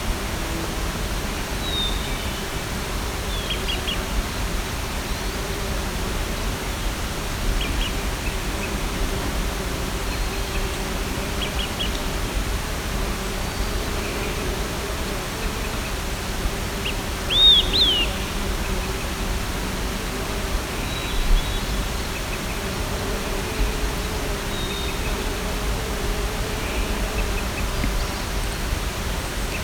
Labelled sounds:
Olive-sided Flycatcher (Contopus cooperi)